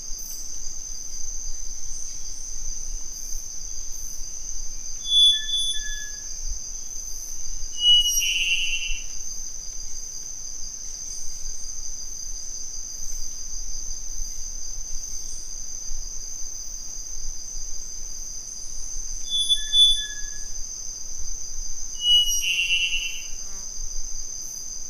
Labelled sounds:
Varied Solitaire (Myadestes coloratus)
- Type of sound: song